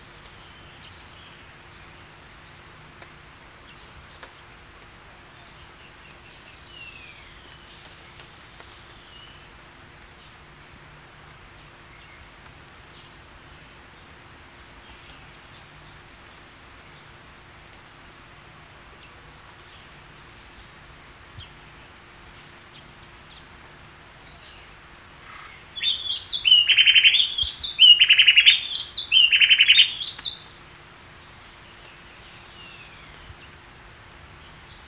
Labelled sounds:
Bay Wren (Cantorchilus nigricapillus)
- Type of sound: song